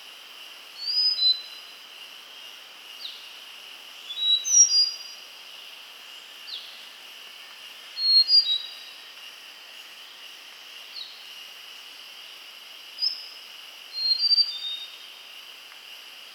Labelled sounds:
Bornean Blue Flycatcher (Cyornis superbus)
- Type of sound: song